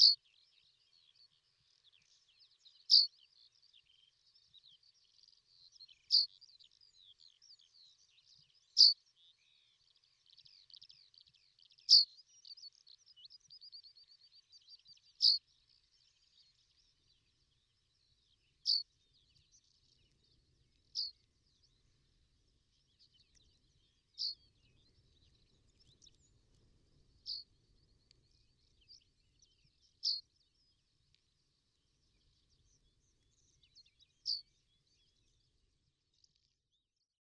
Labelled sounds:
Yellowhammer (Emberiza citrinella)
- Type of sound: call